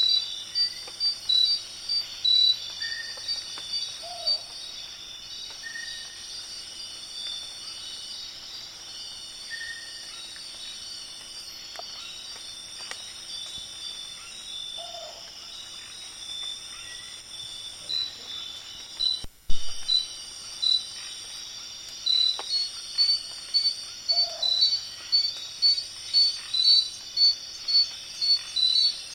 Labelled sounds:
Philippine Frogmouth (Batrachostomus septimus)
- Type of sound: song
- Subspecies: septimus
- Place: Mindanao: Bislig; PICOP, Philippines
- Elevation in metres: 100
- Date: 2010-04-20
- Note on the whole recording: Previously published on AVoCet as AV10850. Certainty: 100%. ID determined by: not specifically indicated; recordist normally sees birds recorded and indicates if any question. GPS: estimate from GPS coordinates. could be calls